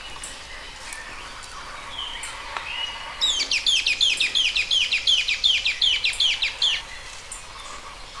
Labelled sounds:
Social Flycatcher (Myiozetetes similis)
- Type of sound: call
- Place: La Maria, Colima, Mexico
- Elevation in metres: 1200
- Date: 2002-03-27 09:30
- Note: ID certainty 100%. (Archiv. tape 142 side B track 31 seq. A)